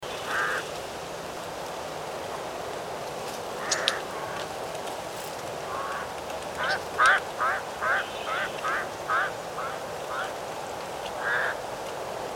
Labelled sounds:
Pied Crow (Corvus albus)
- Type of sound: call
- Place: Gosho Park, Marondera, Zimbabwe
- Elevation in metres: 1700
- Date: 2018-05-30 11:00